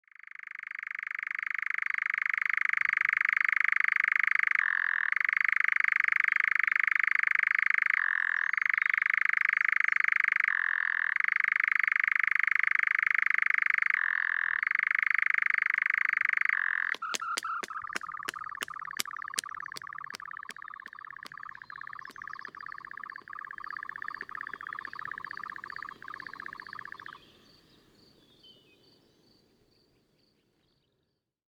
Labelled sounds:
European Nightjar (Caprimulgus europaeus)
- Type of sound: song
- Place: near Saint-Germain-de-Modéon, Côte-d'Or, Bourgogne-Franche-Comté, France
- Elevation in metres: 480
- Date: 2019-06-23 22:25